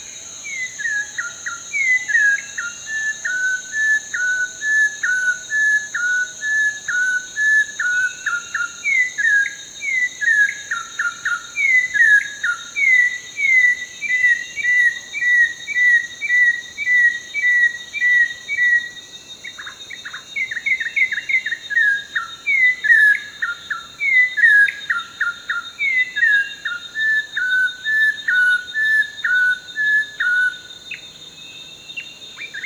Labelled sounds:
Snowy-crowned Robin-Chat (Cossypha niveicapilla)
- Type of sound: song
- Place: Kakamega Forest Reserve, Kenya
- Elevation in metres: 1600
- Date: 2023-06-06 07:00